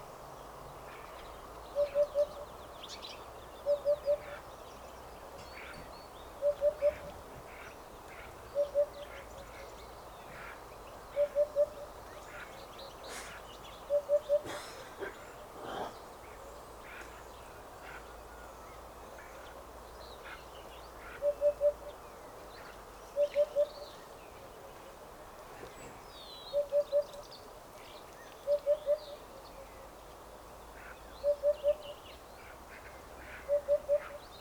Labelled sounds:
Eurasian Hoopoe (Upupa epops)
- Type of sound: song